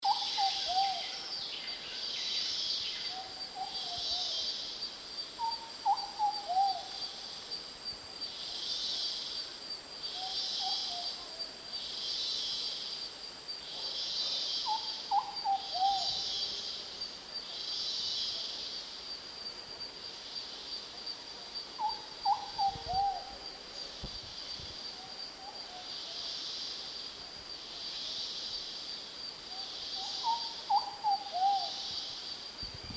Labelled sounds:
Short-billed Pigeon (Patagioenas nigrirostris)
- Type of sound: song
- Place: Refigio Bartola, Rio San Juan, Nicaragua
- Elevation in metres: 90
- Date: 2014-08-01 11:30